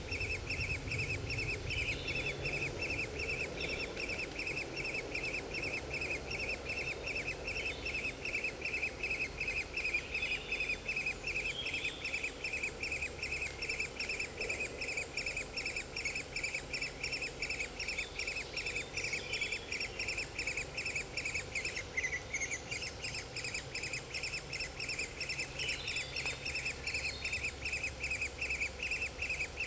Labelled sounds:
Great Spotted Woodpecker (Dendrocopos major)
- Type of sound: begging call, call
- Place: Montclar, Alpes-de-Haute-Provence, Provence-Alpes-Côte d'Azur, France
- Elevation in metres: 1300
- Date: 2019-06-16 15:00